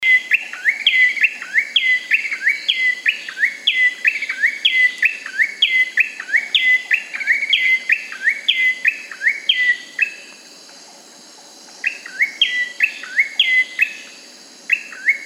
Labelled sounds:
Rufous-tailed Tailorbird (Orthotomus sericeus)
- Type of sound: song
- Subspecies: sericeus
- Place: Kubah National Park, entrance road, Sarawak, Malaysia
- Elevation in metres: 240
- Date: 2014-02-19 10:12